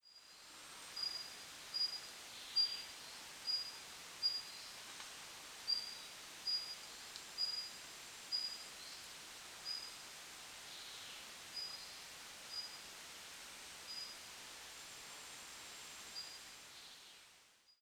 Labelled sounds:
Sakhalin Leaf Warbler (Phylloscopus borealoides)
- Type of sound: call
- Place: Khlong Yee Substation, Khlong Saeng Wildlife Sanctuary, Suratthani Province, Thailand
- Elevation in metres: 100
- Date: 2016-02-10 08:00